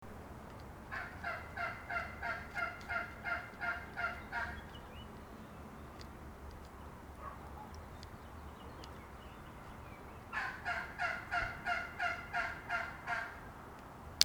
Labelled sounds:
Wild Turkey (Meleagris gallopavo)
- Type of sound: call
- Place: Fort Collins, Larimer County, Colorado, United States
- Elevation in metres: 1650
- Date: 2015-07-01 17:00
- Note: Appeared to be immature, but fully grown. Photo available